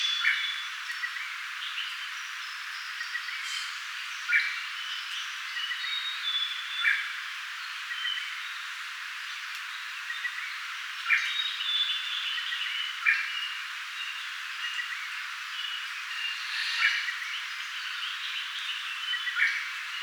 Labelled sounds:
Common Square-tailed Drongo (Dicrurus ludwigii)
- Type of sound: call
- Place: Vikongwa camp and general area, Ndundulu, Udzungwa Mts, Tanzania
- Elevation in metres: 1385
- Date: 2018-11-02 06:15